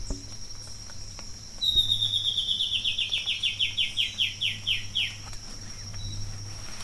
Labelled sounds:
White-bellied Antbird (Myrmeciza longipes)
- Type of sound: song
- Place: Guaduas, Cundinamarca, Colombia
- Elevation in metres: 850
- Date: 2017-02-12 10:00
- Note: Another song from the same indvidual as XC388458. Time between songs was 45 seconds